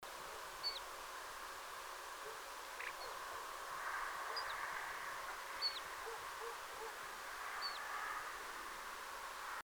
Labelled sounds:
Eurasian Skylark (Alauda arvensis)
- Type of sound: flight call
- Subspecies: arvensis
- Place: Konstancin-Jeziorna (near Obory), Piaseczno County, Masovian Voivodeship, Poland
- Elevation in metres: 80
- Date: 2013-04-05 15:30
- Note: Calls on passage